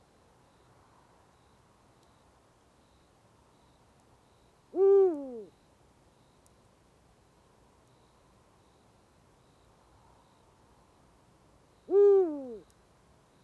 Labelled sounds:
Eurasian Eagle-Owl (Bubo bubo)
- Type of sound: song